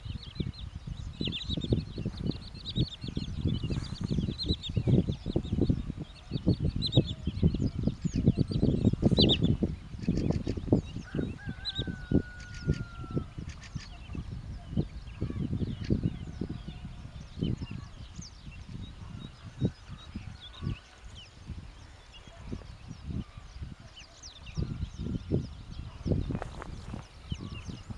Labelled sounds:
Wood Sandpiper (Tringa glareola)
- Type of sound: song